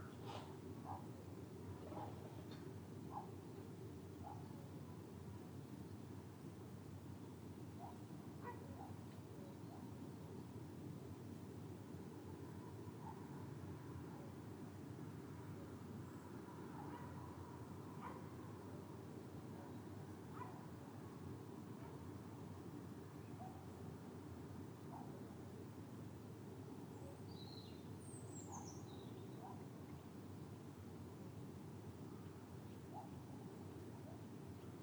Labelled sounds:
Eurasian Blue Tit (Cyanistes caeruleus)
- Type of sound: call